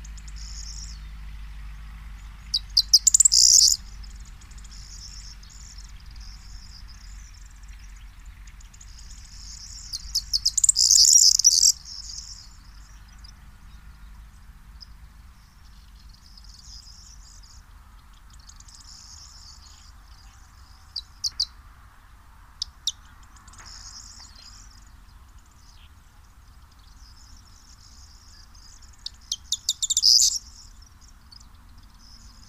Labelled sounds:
Corn Bunting (Emberiza calandra)